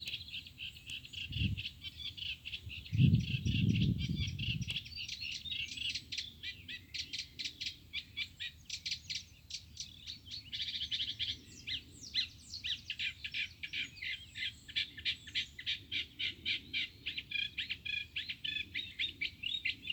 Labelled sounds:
Eurasian Reed Warbler (Acrocephalus scirpaceus)
- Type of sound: aberrant, mimicry/imitation, song
- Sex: male
- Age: adult
- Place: Kingston upon Hull, Kingston upon Hull, England, United Kingdom
- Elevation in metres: 0
- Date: 2022-05-17 00:00